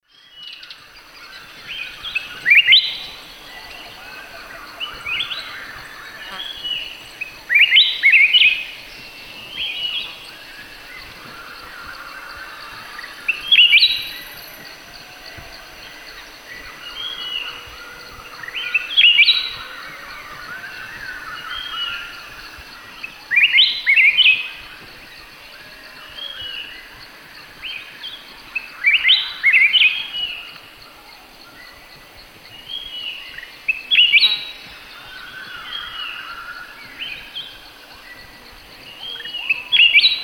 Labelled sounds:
Black-crested Bulbul (Rubigula flaviventris)
- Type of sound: song
- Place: Song Thai (Maharaj), Thung Yai Naresuan Wildlife Sanctuary, Thailand
- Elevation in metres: 480
- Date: 2015-04-13 09:00